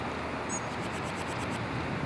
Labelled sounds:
European Robin (Erithacus rubecula)
- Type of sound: flight call, nocturnal flight call
- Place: Ouessant, Finistère, Bretagne, France
- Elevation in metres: 30
- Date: 2020-08-17 01:00